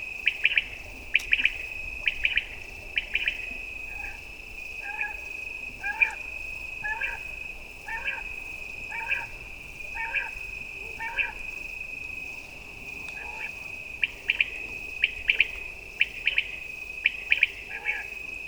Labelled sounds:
Common Quail (Coturnix coturnix)